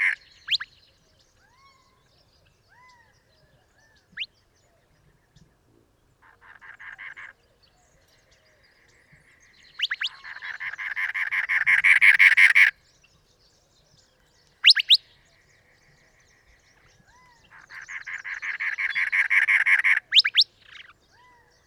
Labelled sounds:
Curve-billed Thrasher (Toxostoma curvirostre)